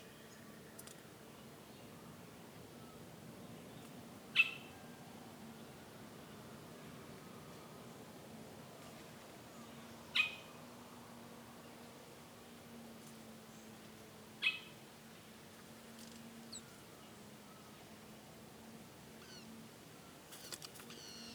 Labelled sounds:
Regent Bowerbird (Sericulus chrysocephalus)